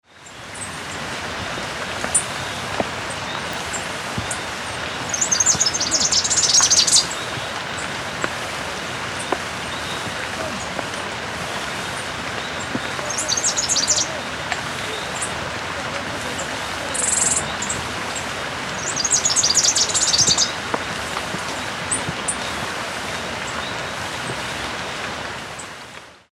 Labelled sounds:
Citrine Warbler (Myiothlypis luteoviridis)
- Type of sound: duet
- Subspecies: luteoviridis
- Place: Morona-Santiago: Páramo de Matanga, Ecuador
- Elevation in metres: 3100
- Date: 1996-02-10